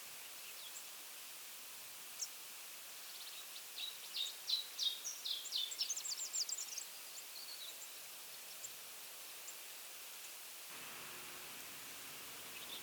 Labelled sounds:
Cape Bunting (Emberiza capensis)
- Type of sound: song